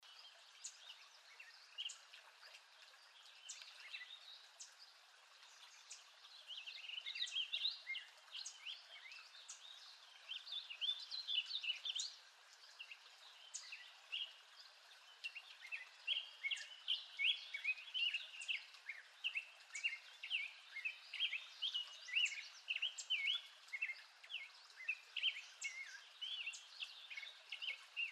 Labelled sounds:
Black-headed Grosbeak (Pheucticus melanocephalus)
- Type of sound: song
- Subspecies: melanocephalus
- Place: Kingston Canyon, Toiyabe Range, Nevada, United States
- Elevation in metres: 2100
- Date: 2018-06-06 05:21